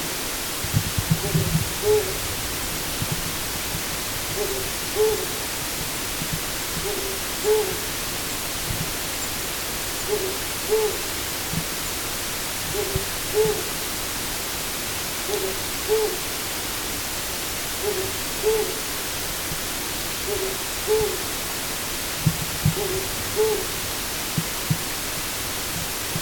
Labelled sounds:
Flammulated Owl (Psiloscops flammeolus)
- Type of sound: song